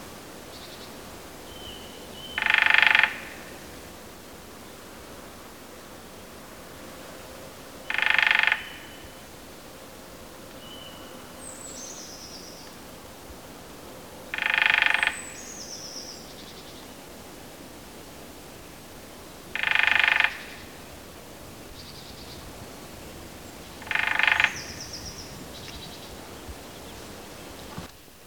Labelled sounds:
Lesser Spotted Woodpecker (Dryobates minor)
- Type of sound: drumming